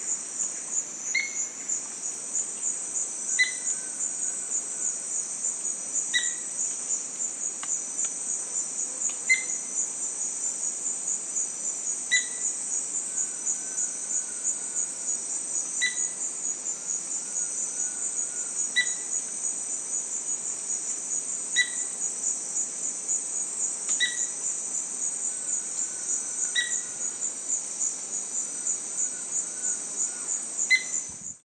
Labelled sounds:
Boat-billed Tody-Tyrant (Hemitriccus josephinae)
- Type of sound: call